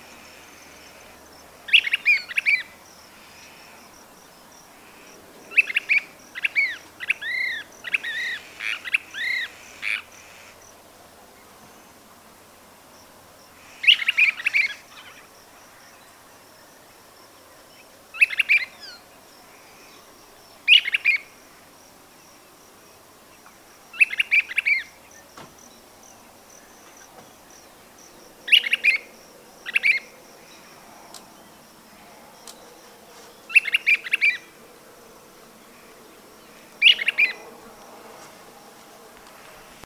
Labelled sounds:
Brown-crested Flycatcher (Myiarchus tyrannulus)